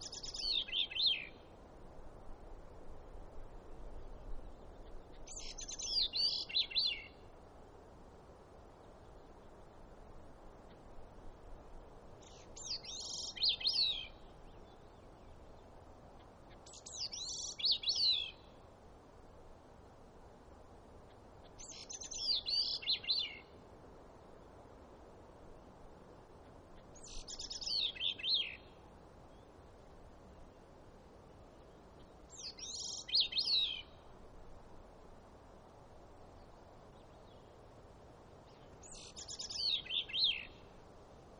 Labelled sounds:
Grey-cheeked Thrush (Catharus minimus)